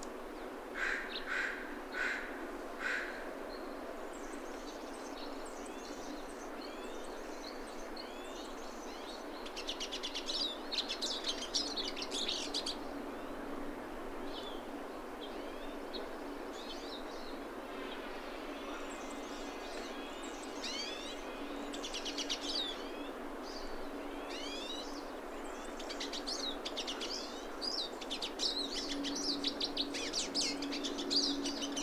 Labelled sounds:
Pine Siskin (Spinus pinus)